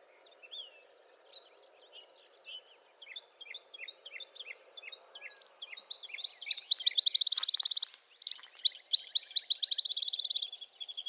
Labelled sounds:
Botteri's Sparrow (Peucaea botterii)
- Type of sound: song